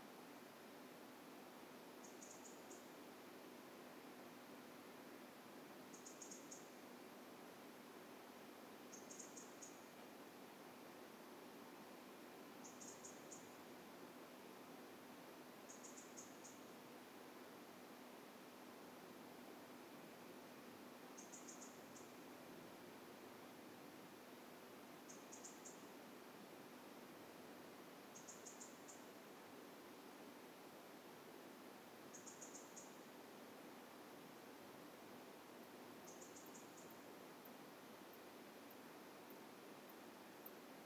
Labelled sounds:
European Robin (Erithacus rubecula)
- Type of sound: call